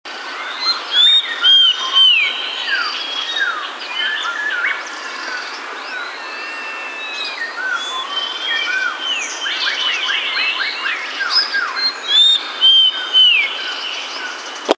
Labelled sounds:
Black-winged Cuckooshrike (Lalage melaschistos)
- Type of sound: song
- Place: Phong Nha-Ke Bang National Park, Vietnam
- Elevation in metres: 130
- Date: 2023-03-08 06:30